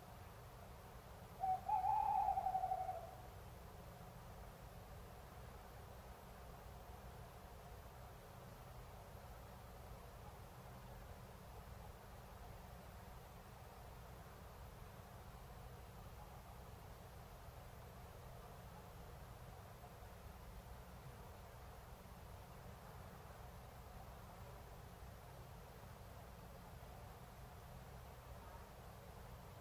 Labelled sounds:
Tawny Owl (Strix aluco)
- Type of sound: song